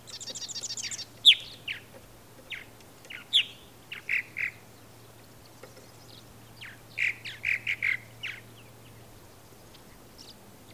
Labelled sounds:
Purple Martin (Progne subis)